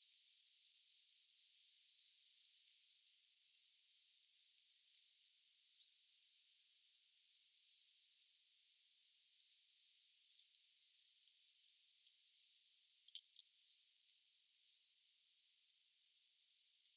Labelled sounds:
White-crested Tyrannulet (Serpophaga subcristata)
- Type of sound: song